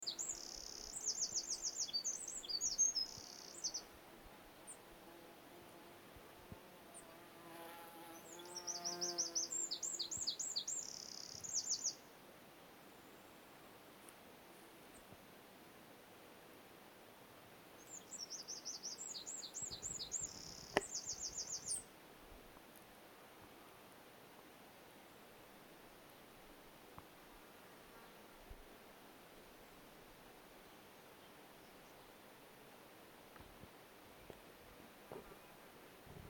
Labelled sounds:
Eurasian Wren (Troglodytes troglodytes)
- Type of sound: song
- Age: adult
- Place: Sierra de Béjar (near Candelario), Salamanca, Castilla y León, Spain
- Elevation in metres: 1240
- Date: 2017-04-06 09:30
- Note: Lo escucho en un paseo por una zona de pinos